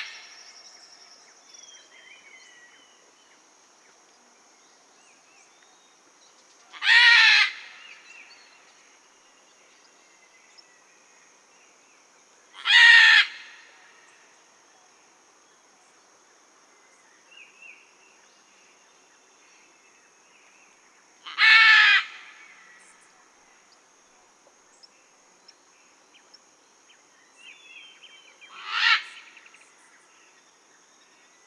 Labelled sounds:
Red-and-green Macaw (Ara chloropterus)
- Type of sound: call